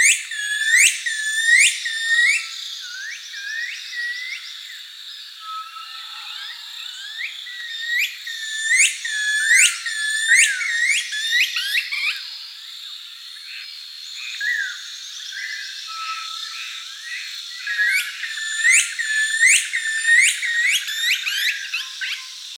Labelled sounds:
Northern Barred Woodcreeper (Dendrocolaptes sanctithomae)